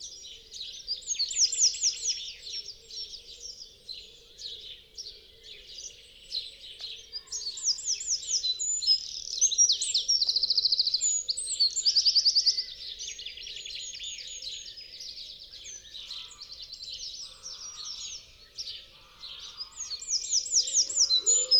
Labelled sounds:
Eurasian Wren (Troglodytes troglodytes)
- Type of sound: song